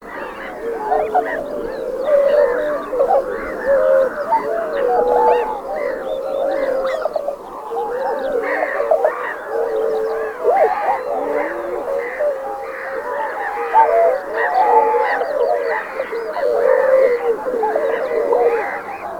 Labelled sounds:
Tundra Swan (Cygnus columbianus)
- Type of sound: call
- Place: Tuula, Saue Parish, Harju County, Estonia
- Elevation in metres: 40
- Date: 2012-04-02 06:00